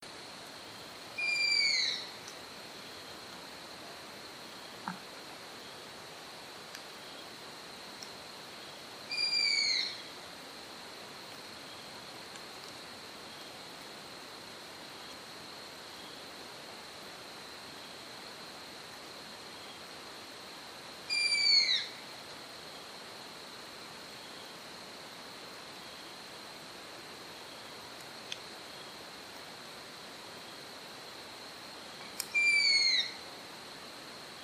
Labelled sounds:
Striped Owl (Asio clamator)
- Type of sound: song
- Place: Irineópolis, Santa Catarina, Brazil
- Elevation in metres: 750
- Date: 2011-09-23 20:00